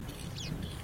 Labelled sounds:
Blyth's Pipit (Anthus godlewskii)
- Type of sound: call
- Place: Baganuur, Ulaanbaatar, Mongolia
- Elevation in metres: 1300
- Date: 2017-05-31 18:00